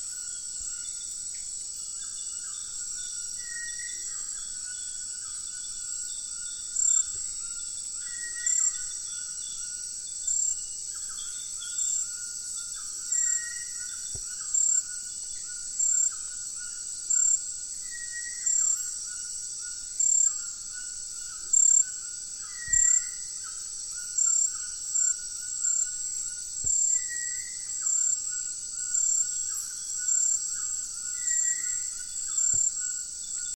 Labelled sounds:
Cinereous Tinamou (Crypturellus cinereus)
- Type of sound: song